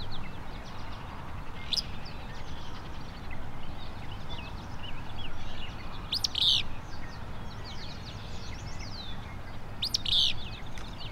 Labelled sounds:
Willow Flycatcher (Empidonax traillii)
- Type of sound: song